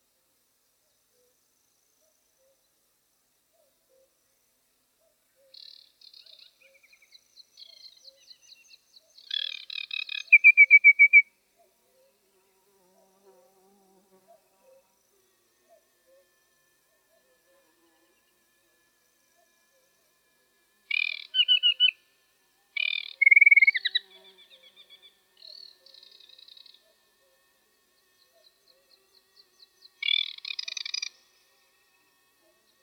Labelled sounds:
Aquatic Warbler (Acrocephalus paludicola)
- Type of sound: song